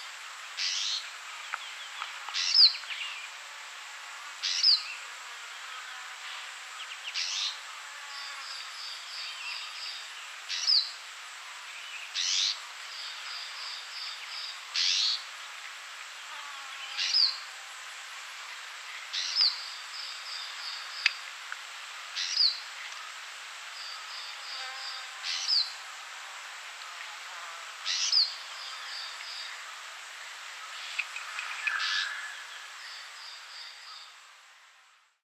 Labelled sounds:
Grey Bush Chat (Saxicola ferreus)
- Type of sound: call